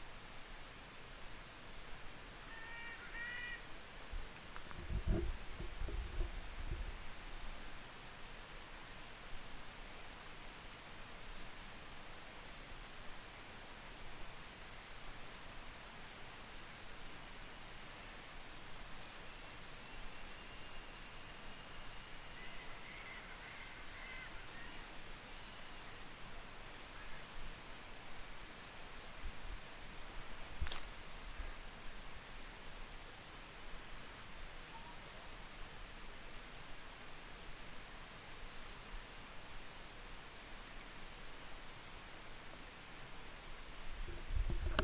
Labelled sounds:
Pale-bellied Hermit (Phaethornis anthophilus)
- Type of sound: call